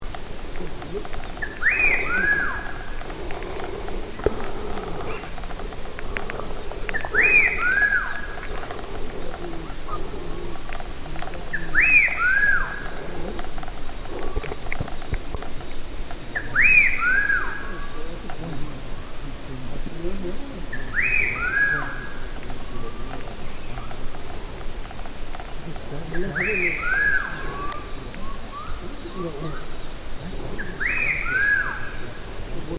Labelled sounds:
Great Parrotbill (Conostoma aemodium)
- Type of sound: song
- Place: Thrumsing La, Bhutan
- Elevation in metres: 3400
- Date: 2011-07-04 10:43